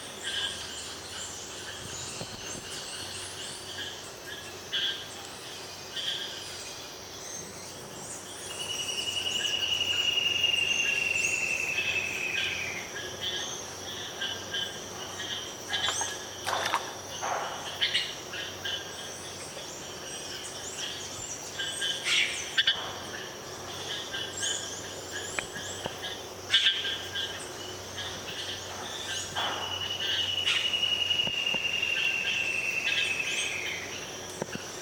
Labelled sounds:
White-browed Antbird (Myrmoborus leucophrys)
- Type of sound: song